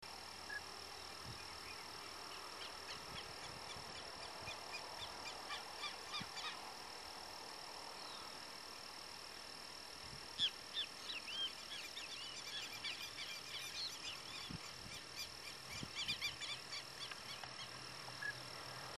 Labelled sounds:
Yellow-billed Pintail (Anas georgica)
- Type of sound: call
- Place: Ruta 9, cerca de Chuy, Uruguay
- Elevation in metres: 00
- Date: 2007-09-09 8:25